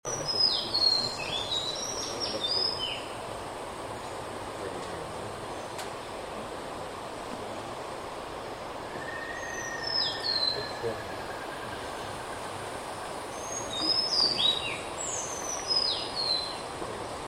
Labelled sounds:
Madagascar Magpie-Robin (Copsychus albospecularis)
- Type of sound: song
- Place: Chez Aroll, Masoala NP, Madagascar
- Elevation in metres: 200
- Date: 2013-11-10 06:00
- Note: Sat in tree by the lodge, another that was very vocal at first light